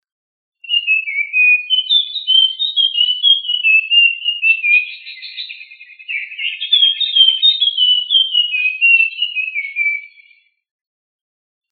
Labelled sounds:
Puff-throated Babbler (Pellorneum ruficeps)
- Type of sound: song
- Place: Phnom Penh, Cambodia
- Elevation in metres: 10
- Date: 2018-04-06 09:00